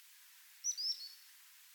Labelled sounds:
Common Sandpiper (Actitis hypoleucos)
- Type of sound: flight call
- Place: Bremerhaven, Bremen, Germany
- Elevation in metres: 10
- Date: 2019-08-05 00:00